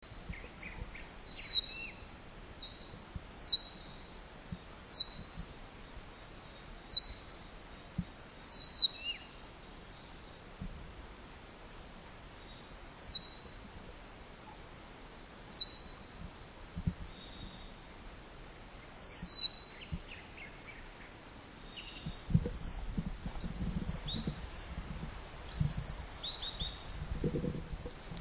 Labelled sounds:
Mountain Wagtail (Motacilla clara)
- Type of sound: song
- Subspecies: torrentium
- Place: Mau Forest, Kenya
- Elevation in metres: 2200
- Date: 2011-01-21 17:30